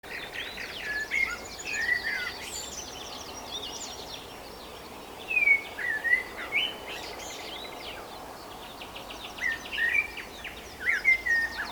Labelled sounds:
Common Blackbird (Turdus merula)
- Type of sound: song
- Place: Embulatovo, Buinsky District, Republic of Tatarstan, Russian Federation
- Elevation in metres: 90
- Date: 2023-06-17 05:00